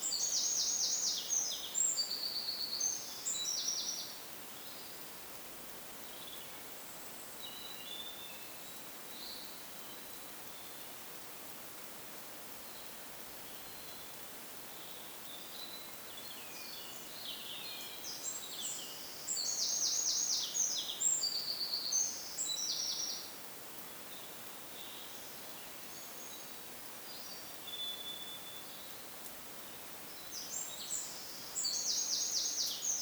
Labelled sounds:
Eurasian Wren (Troglodytes troglodytes)
- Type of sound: song